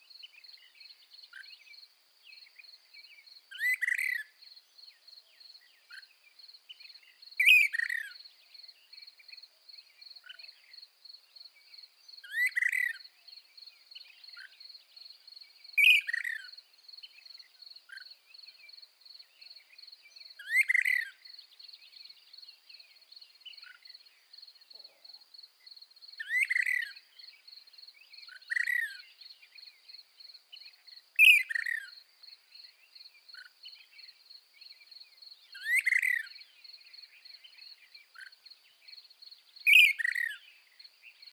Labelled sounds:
Brown-crested Flycatcher (Myiarchus tyrannulus)
- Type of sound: dawn song